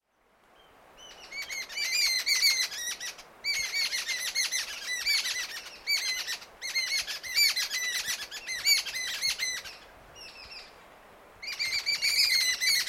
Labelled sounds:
Jungle Babbler (Argya striata)
- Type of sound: call
- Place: VanGhat Lodge, Marchula, Pauri Garhwal, Uttarakhand, India
- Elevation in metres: 550
- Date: 2017-01-05 07:00
- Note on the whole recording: Calls from flock at dawn with several groups on either side of track